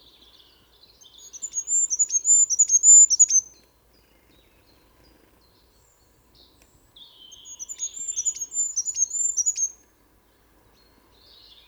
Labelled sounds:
Goldcrest (Regulus regulus)
- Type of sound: song